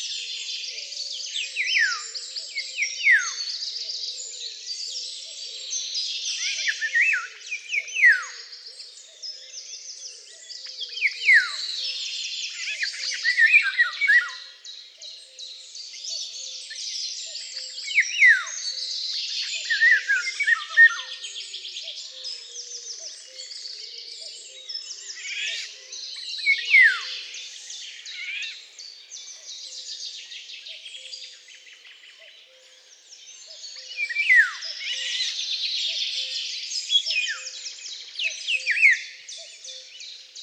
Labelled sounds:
Eurasian Golden Oriole (Oriolus oriolus)